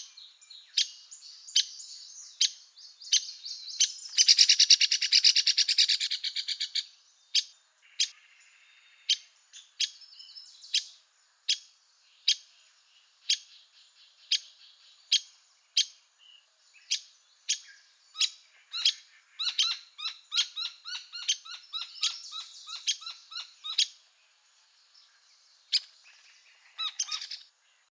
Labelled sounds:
Ladder-backed Woodpecker (Dryobates scalaris)
- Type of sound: call